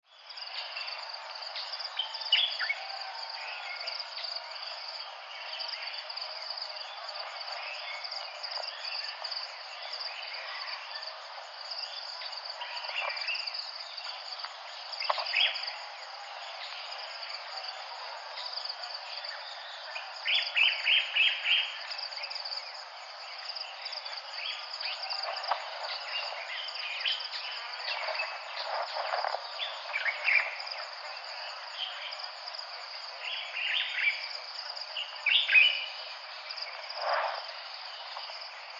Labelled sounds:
Dark-capped Bulbul (Pycnonotus tricolor)
- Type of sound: call, song
- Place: Gwassi Hills (western foothills), Nyanza, Kenya
- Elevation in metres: 1150
- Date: 2015-10-31 08:30
- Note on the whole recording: Probably Common Bulbul